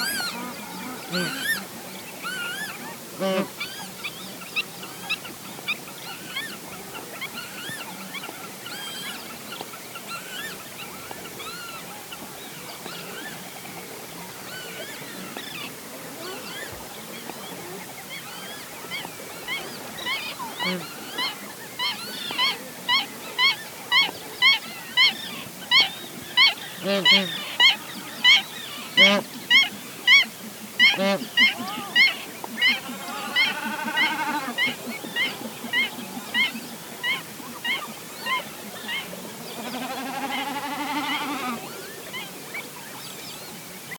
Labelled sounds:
Bar-headed Goose (Anser indicus)
- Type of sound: call